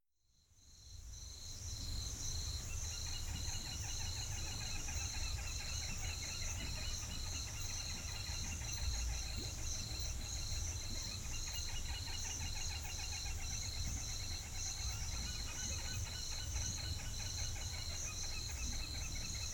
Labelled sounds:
Three-banded Courser (Rhinoptilus cinctus)
- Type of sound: call, song
- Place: Mfuwe Lodge, South Luangwa National Park, Zambia
- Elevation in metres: 550
- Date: 2022-05-17 23:15